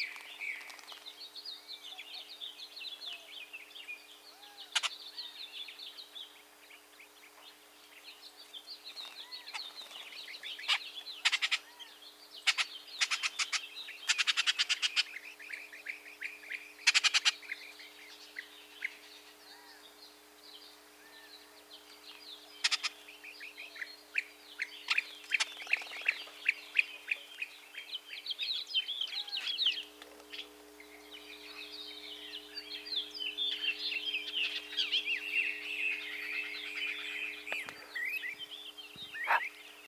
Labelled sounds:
Bullock's Oriole (Icterus bullockii)